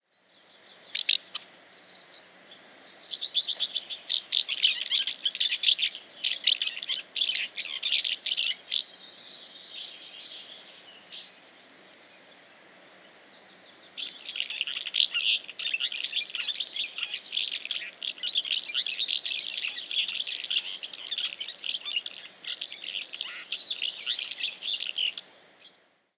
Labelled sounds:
Common House Martin (Delichon urbicum)
- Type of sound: flight call, song
- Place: Holmögadd, Västerbottens län, Sweden
- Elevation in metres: 0
- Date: 2022-05-26 09:00